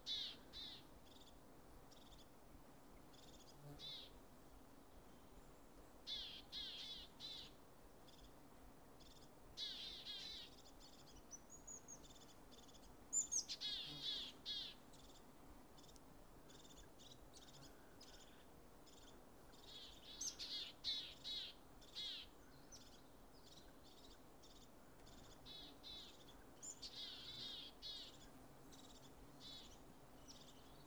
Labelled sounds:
Willow Tit (Poecile montanus)
- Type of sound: call
- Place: Bois des Ayes, France
- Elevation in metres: 2000
- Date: 2023-06-23 19:30